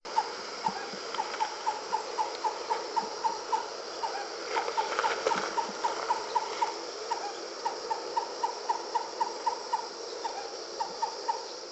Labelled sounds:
Mountain Barbet (Psilopogon monticola)
- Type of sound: call
- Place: Crocker Range NP, Sabah, Borneo, Malaysia
- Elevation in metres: 1400
- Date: 2013-08-30 07:30